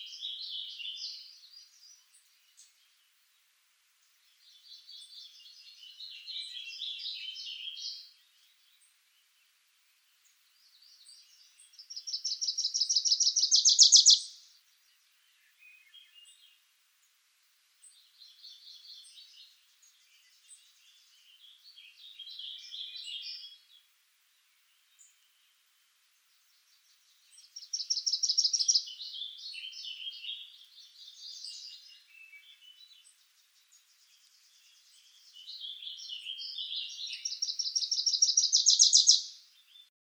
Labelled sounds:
Wilson's Warbler (Cardellina pusilla)
- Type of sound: song